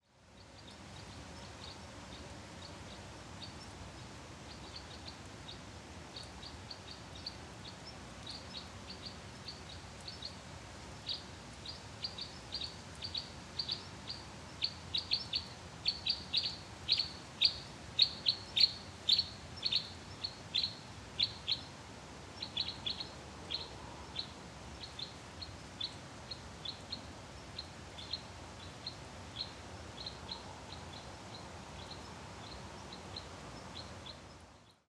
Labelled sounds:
Red Crossbill (Loxia curvirostra)
- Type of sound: flight call
- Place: Kåddis, Umeå, Västerbottens län, Sweden
- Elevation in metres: 60
- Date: 2023-07-14 08:00
- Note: SNR 36dB (ISO/ITU). Call type N4/C